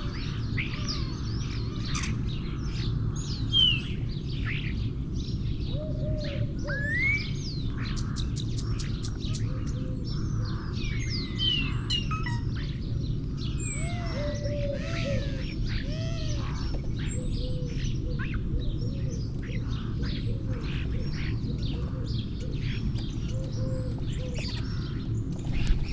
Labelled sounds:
Common Starling (Sturnus vulgaris)